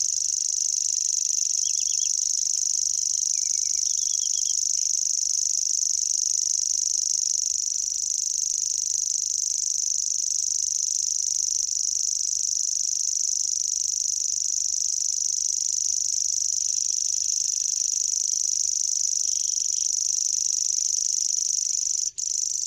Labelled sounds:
Common Grasshopper Warbler (Locustella naevia)
- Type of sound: song
- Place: Grystaviken, Enköping, Uppsala län, Sweden
- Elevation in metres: 0
- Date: 2018-06-24 01:00
- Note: *Based on longer original recording